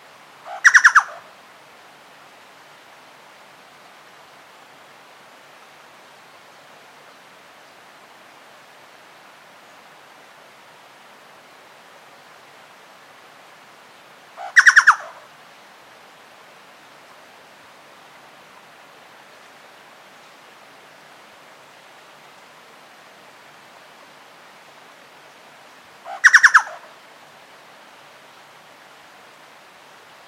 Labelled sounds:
Chucao Tapaculo (Scelorchilus rubecula)